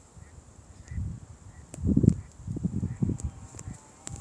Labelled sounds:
Mallard (Anas platyrhynchos)
- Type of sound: call
- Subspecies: platyrhynchos
- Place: Gmina Porąbka (near Porąbka), Bielsko County, Silesian Voivodeship, Poland
- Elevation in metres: 300
- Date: 2023-12-28 11:27